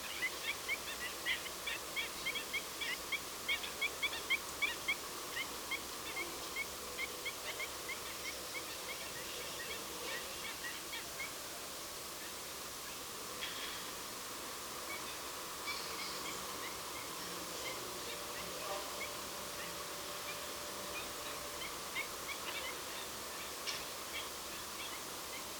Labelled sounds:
Black-winged Stilt (Himantopus himantopus)
- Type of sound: nocturnal flight call
- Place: Premià de Mar, Spain
- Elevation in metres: 0
- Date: 2021-05-17 23:30